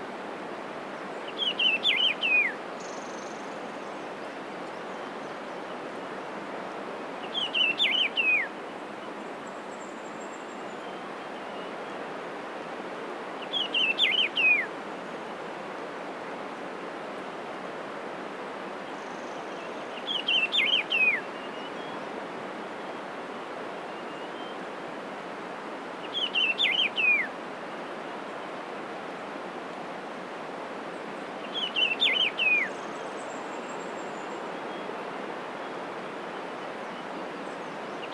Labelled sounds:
Rufous-browed Peppershrike (Cyclarhis gujanensis)
- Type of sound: song